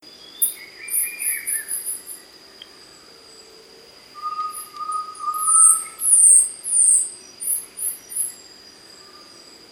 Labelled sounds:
Pectoral Sparrow (Arremon taciturnus)
- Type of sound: song
- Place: Taquaral de Goiás, Taquaral de Goiás, Goiás, Brazil
- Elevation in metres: 750
- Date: 2022-01-05 6:05